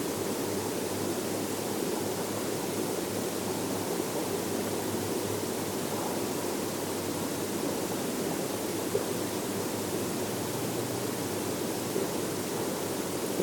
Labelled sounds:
Tawny Owl (Strix aluco)
- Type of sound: song